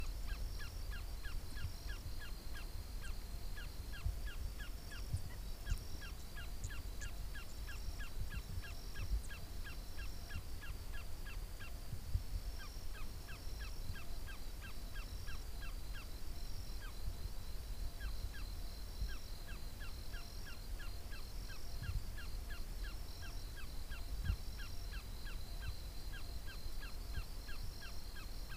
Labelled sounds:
Madagascar Flufftail (Sarothrura insularis)
- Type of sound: song
- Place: Andasibe (near Menalamba), Moramanga, Faritra Alaotra-Mangoro, Madagascar
- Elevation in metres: 950
- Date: 2023-09-01 08:00